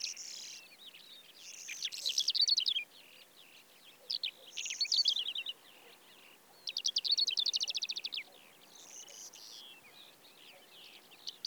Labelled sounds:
Greater Short-toed Lark (Calandrella brachydactyla)
- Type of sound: song